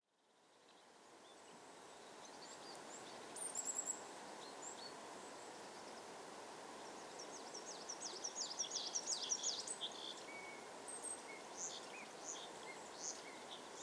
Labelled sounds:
Coal Tit (Periparus ater)
- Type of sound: call, song
- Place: Robertsfors Ö, Robertsfors Municipality, Västerbottens län, Sweden
- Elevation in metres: 0
- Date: 2023-08-25 07:30
- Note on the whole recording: Morning soundscape